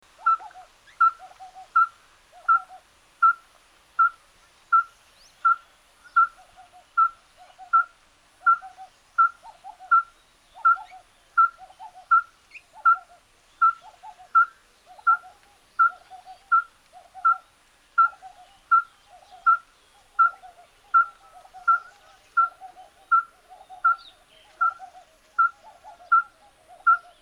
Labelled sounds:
Yellow-fronted Tinkerbird (Pogoniulus chrysoconus)
- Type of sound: song
- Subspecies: xanthostictus
- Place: Airport Road, Gambela, Ethiopia
- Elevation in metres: 500
- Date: 2014-12-16 10:30
- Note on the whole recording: songs from a bird perched near the top of a large tree in an open field, surrounded by tall dry forest